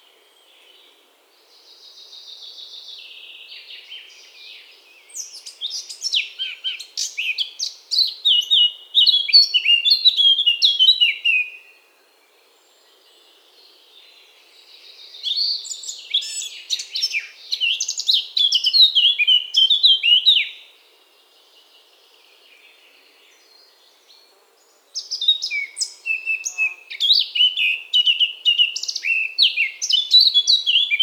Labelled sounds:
Eurasian Blackcap (Sylvia atricapilla)
- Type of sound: song